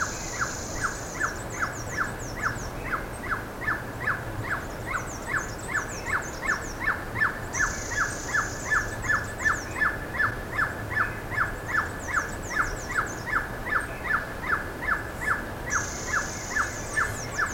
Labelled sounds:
Andean Guan (Penelope montagnii)
- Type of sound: call